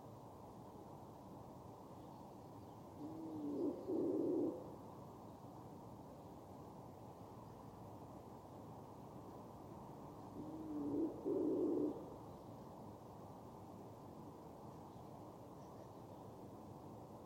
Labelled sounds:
Common Wood Pigeon (Columba palumbus)
- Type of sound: song